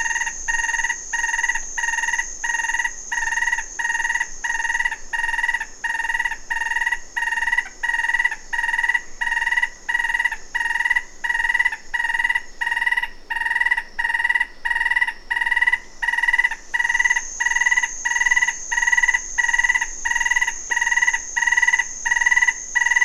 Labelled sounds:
Tatama Tapaculo (Scytalopus alvarezlopezi)
- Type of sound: song